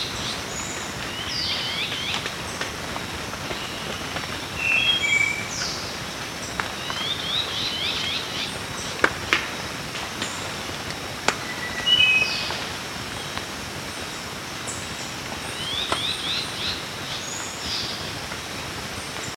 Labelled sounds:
Tawny-crowned Greenlet (Tunchiornis ochraceiceps)
- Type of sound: call